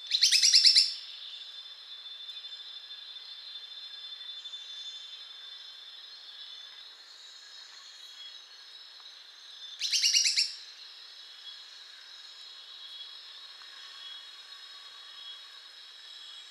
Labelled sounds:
Tschudi's Woodcreeper (Xiphorhynchus chunchotambo)
- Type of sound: call